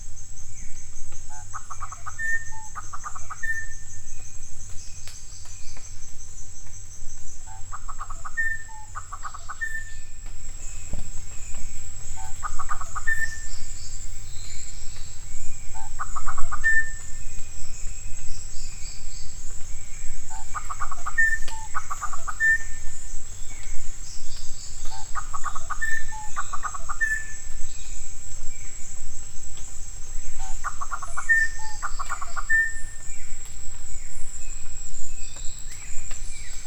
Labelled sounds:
Song Wren (Cyphorhinus phaeocephalus)
- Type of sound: song
- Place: Pipeline Road, Soberania National Park, Panama
- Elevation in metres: 70
- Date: 2018-10-17 07:32